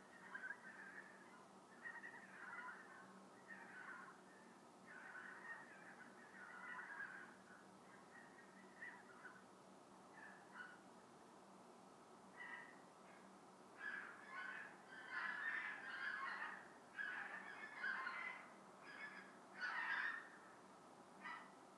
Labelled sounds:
Greater White-fronted Goose (Anser albifrons)